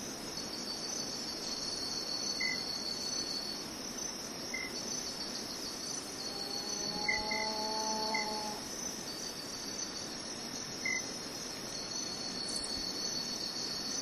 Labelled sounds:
Rufescent Tiger Heron (Tigrisoma lineatum)
- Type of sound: Dawn song